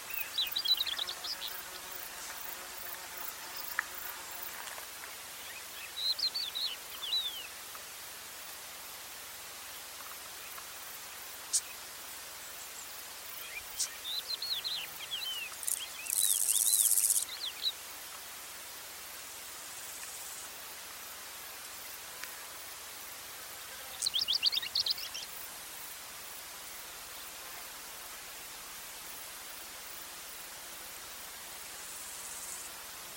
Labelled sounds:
Thekla's Lark (Galerida theklae)
- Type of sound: song